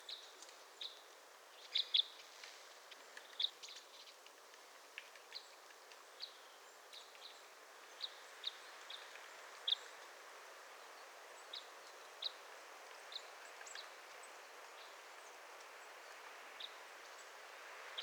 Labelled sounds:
Red Crossbill (Loxia curvirostra)
- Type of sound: song
- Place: Saint-Léger-en-Yvelines, Yvelines, Île-de-France, France
- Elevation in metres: 180
- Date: 2021-02-13 13:00